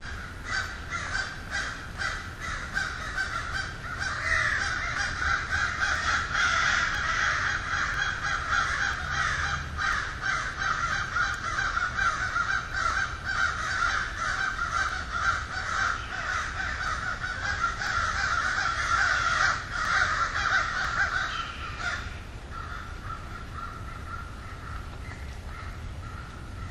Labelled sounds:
American Crow (Corvus brachyrhynchos)
- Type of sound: alarm call
- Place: My old yard, Ossining, New York, United States
- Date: 2011-10-18 16:00
- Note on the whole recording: Recorded from my window, mobbing a Red-tailed Hawk which calls twice as the crows chase it away